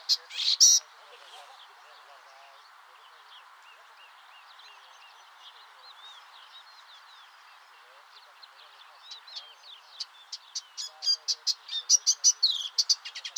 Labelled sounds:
Western Olivaceous Warbler (Iduna opaca)